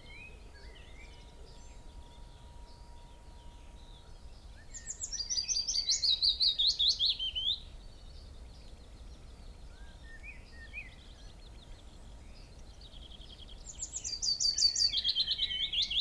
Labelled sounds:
Willow Warbler (Phylloscopus trochilus)
- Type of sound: song